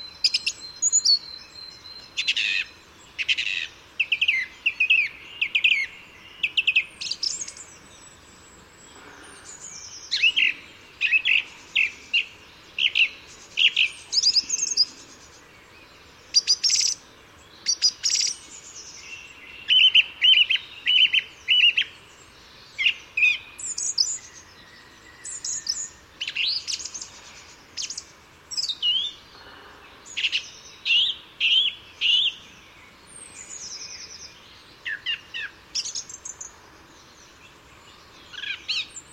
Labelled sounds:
Song Thrush (Turdus philomelos)
- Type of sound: song